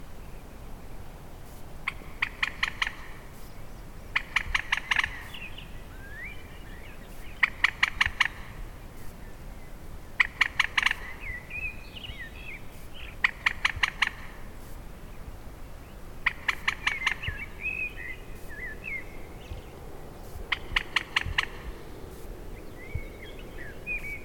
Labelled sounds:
Common Moorhen (Gallinula chloropus)
- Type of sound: call
- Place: Sörfjärden, Nordanstig Municipality, Gävleborgs län, Sweden
- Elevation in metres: 10
- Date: 2017-06-26 01:10